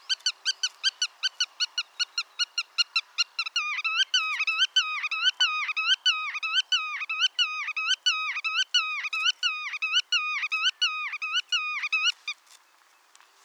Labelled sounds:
Black-tailed Godwit (Limosa limosa)
- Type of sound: song
- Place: La Barre-de-Monts, Vendée, Pays de la Loire, France
- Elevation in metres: 0
- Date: 2021-04-09 16:14
- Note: Tascam DR05X - Dodotronic parabole. Place code: lim43